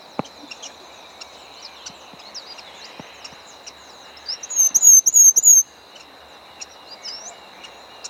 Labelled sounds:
Yellow-breasted Warbler (Phylloscopus montis)
- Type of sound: call, song
- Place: Kelimutu, Kabupaten Ende, Nusa Tenggara Timur, Indonesia
- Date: 1998-08-25